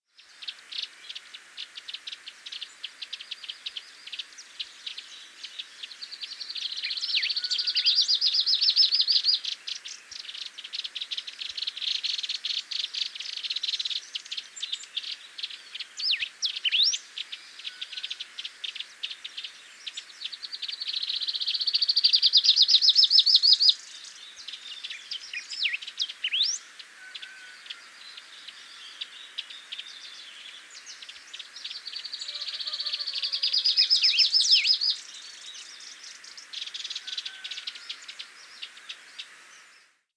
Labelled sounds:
Pale-legged Warbler (Myiothlypis signata)
- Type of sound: duet
- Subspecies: signata
- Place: Apaya-Andamarca road, Junín, Peru
- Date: 2008-08-06 06:15